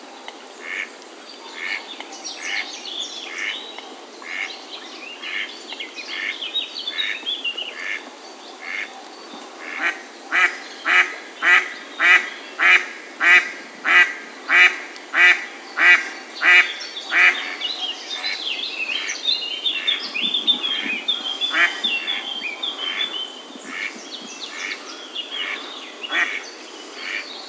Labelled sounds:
Mallard (Anas platyrhynchos)
- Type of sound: call
- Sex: female, male
- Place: Navailles-Angos, Pyrénées-Atlantiques, Aquitaine, France
- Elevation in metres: 220
- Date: 2012-05-14 09:00